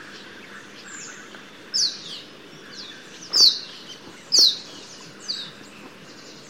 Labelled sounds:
Lesser Striped Swallow (Cecropis abyssinica)
- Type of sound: call
- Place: Ivindo, Ogooue-Ivindo, Gabon
- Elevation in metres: 550
- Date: 2013-12-06 12:47